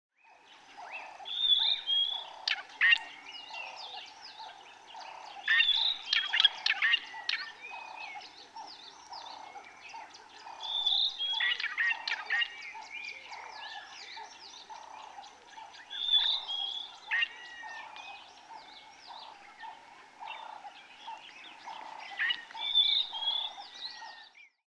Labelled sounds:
Grey Tit-Flycatcher (Myioparus plumbeus)
- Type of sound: song
- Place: Jellis' Farm (Lazy J Ranch), Lusaka, Zambia
- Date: 2016-09-24 06:00